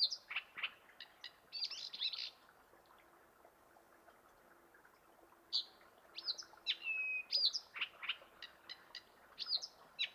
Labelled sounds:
Blyth's Reed Warbler (Acrocephalus dumetorum)
- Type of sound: song